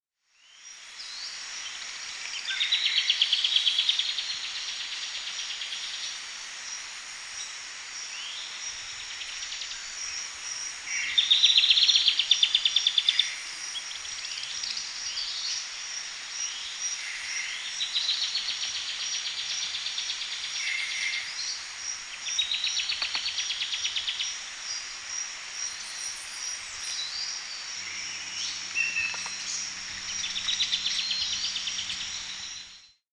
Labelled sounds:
Pacific Antwren (Myrmotherula pacifica)
- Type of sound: song
- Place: Río Claro, Doradal, Antioquia, Colombia
- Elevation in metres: 1500
- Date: 2011-02-04 08:30